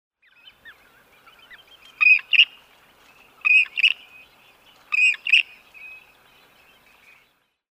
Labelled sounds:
Western Grebe (Aechmophorus occidentalis)
- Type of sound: song
- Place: Otay Lakes, San Diego Co., California, United States
- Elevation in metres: 140
- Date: 2019-08-17 07:16